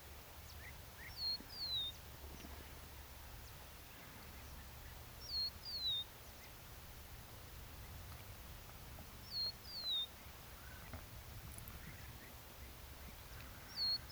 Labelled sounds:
Rufous-naped Lark (Mirafra africana)
- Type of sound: call